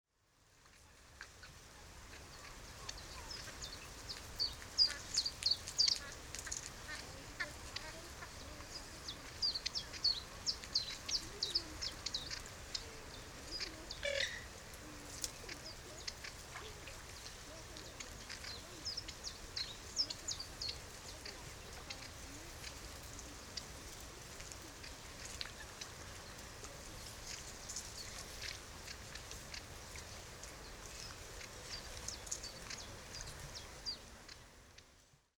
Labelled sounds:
Common Chiffchaff (Phylloscopus collybita)
- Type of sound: song
- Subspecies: collybita
- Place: Montsià (near Riumar), Tarragona, Catalunya, Spain
- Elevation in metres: 0
- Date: 2022-01-22 15:00